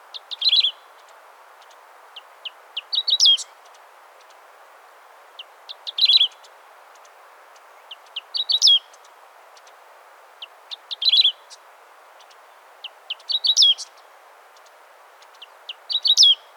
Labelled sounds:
Wedge-tailed Grass Finch (Emberizoides herbicola)
- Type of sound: song